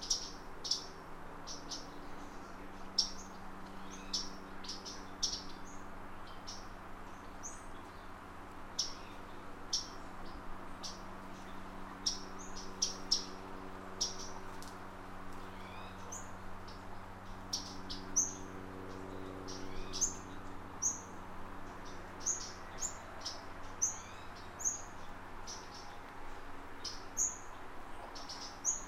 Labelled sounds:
Myrtle Warbler (Setophaga coronata)